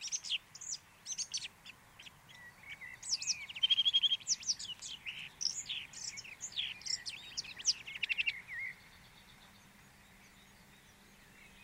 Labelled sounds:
Red-backed Shrike (Lanius collurio)